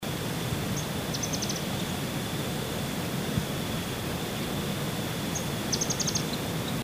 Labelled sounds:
White-crested Tyrannulet (Serpophaga subcristata)
- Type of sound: call
- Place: RPPN Morro das Árvores, Poços de Caldas, Minas Gerais state, Brazil
- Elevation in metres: 1300
- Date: 2008-05-03 7:20